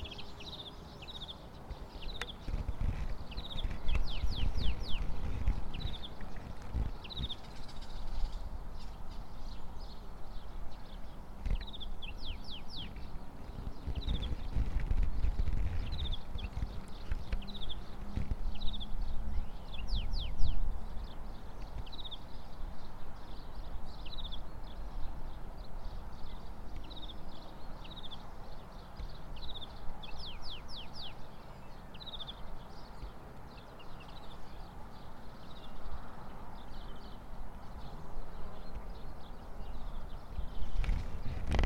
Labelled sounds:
European Greenfinch (Chloris chloris)
- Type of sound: song